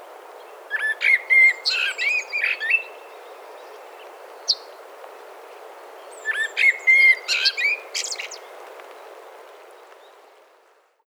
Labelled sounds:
Common Blackbird (Turdus merula)
- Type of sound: song